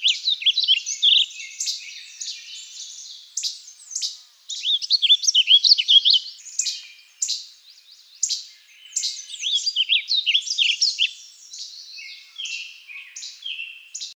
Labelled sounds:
Least Flycatcher (Empidonax minimus)
- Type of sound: song